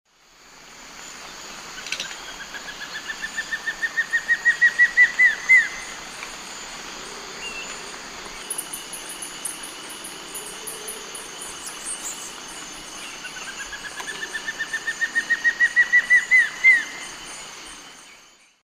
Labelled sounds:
Greyish Mourner (Rhytipterna simplex)
- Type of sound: song
- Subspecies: frederici
- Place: Sucumbíos: 'Sacha Lodge', n bank Río Napo, Ecuador
- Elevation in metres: 220